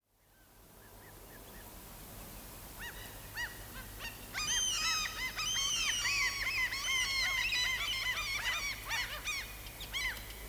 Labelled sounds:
Common Gull (Larus canus)
- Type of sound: duet, song
- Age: adult
- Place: Robertsfors Ö, Robertsfors Municipality, Västerbottens län, Sweden
- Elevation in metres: 0
- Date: 2021-07-02 22:30